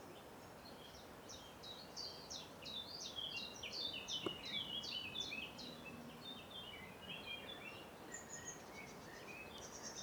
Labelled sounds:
Eurasian Blackcap (Sylvia atricapilla)